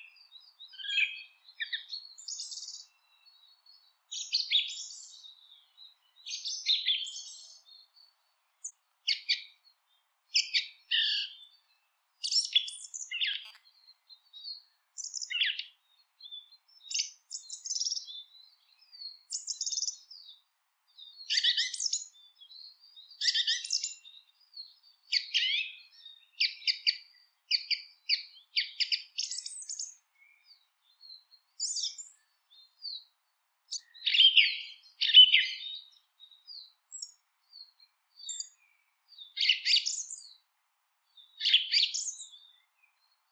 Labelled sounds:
Song Thrush (Turdus philomelos)
- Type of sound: song